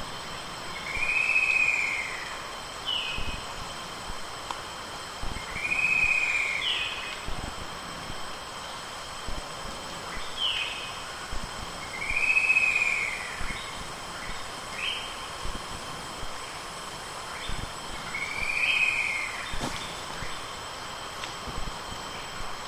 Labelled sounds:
Yellow-billed Kingfisher (Syma torotoro)
- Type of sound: song